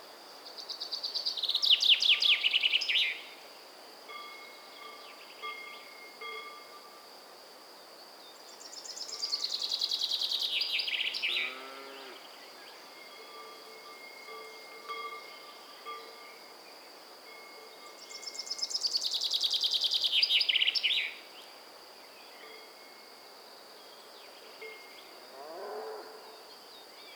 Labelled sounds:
Common Chaffinch (Fringilla coelebs)
- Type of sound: song